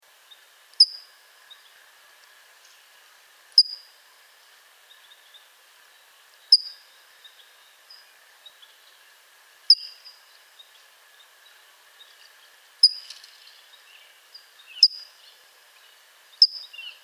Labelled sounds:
California Towhee (Melozone crissalis)
- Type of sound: alarm call
- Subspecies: senicula
- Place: Mike's Sky Rancho, Sierra San Pedro Martir, Baja California, Mexico
- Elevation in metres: 1200
- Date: 2021-05-19 08:12